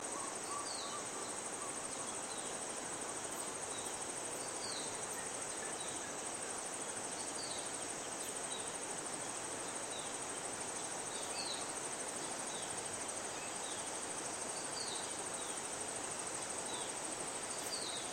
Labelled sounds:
Buff-throated Sunbird (Chalcomitra adelberti)
- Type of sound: call
- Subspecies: adelberti
- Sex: male
- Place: Palmci estate, Boubo, Sud-Bandama, Ivory Coast
- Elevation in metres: 100
- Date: 2016-09-15 16:00
- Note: Calls (tché-piiou) given for several minutes, from the edge of a degraded forest